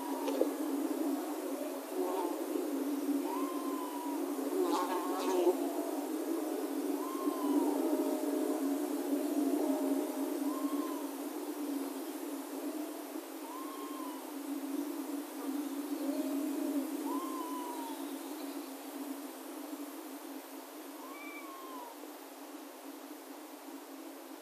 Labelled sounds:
Tawny Owl (Strix aluco)
- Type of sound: subsong